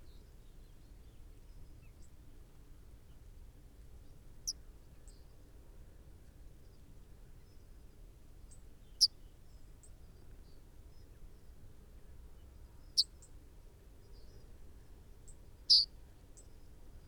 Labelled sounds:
Yellowhammer (Emberiza citrinella)
- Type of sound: call